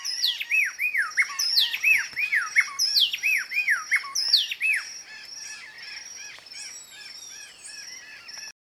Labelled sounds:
Moustached Wren (Pheugopedius genibarbis)
- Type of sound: song
- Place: Morro do Pilar, Minas Gerais, Brazil
- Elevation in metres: 550
- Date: 2013-09-23 09:30